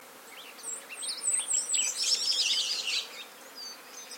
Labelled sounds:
Abert's Towhee (Melozone aberti)
- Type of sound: duet
- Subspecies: dumeticola
- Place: Bill Williams River NWR, Arizona, United States
- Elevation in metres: 150
- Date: 2013-04-19 08:50
- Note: Interaction of at least two birds, presumably in a family group, from dense mesquite/tamarisk